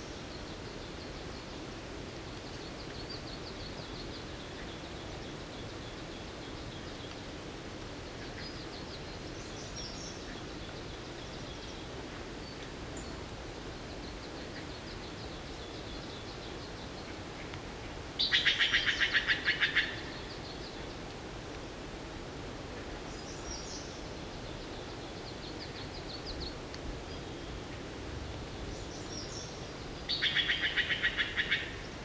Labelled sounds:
Yellow-billed Blue Magpie (Urocissa flavirostris)
- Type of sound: call